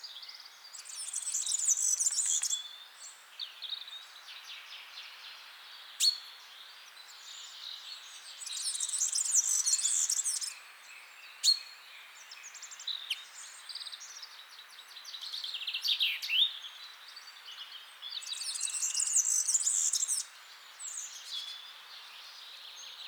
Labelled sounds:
European Serin (Serinus serinus)
- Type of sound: song
- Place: Wetteraukreis (near Frankfurt am Main), Darmstadt, Hessen, Germany
- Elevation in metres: 150
- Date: 2021-03-28 10:30